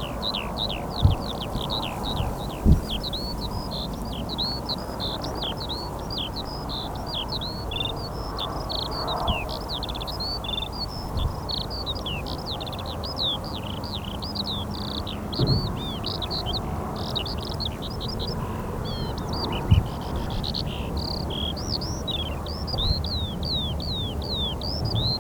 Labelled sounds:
Eurasian Skylark (Alauda arvensis)
- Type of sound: song